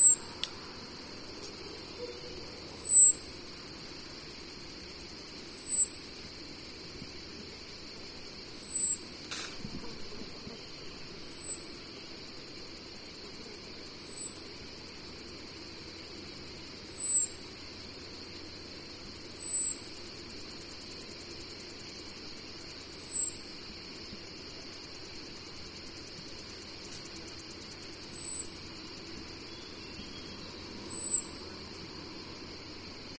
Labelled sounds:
European Robin (Erithacus rubecula)
- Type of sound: alarm call